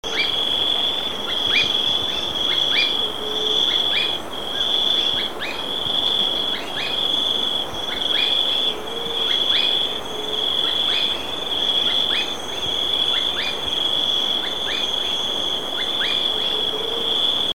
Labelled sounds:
Azara's Spinetail (Synallaxis azarae)
- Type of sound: call
- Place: near Alto Dorado, Rio San Francisco drainage, Cajamarca, Peru